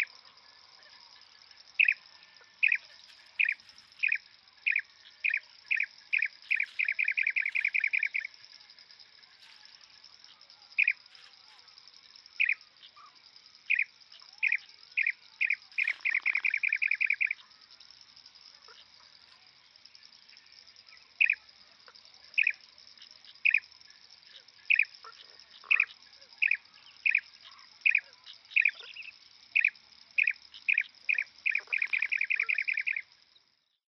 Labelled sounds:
Little Rush Warbler (Bradypterus baboecala)
- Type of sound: song